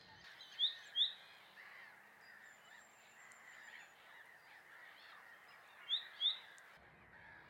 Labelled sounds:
Great Tit (Parus major)
- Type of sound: call
- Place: Arrondissement d’Ath (near Bernissart), Hainaut, Wallonia, Belgium
- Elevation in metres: 20
- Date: 2022-03-03 18:30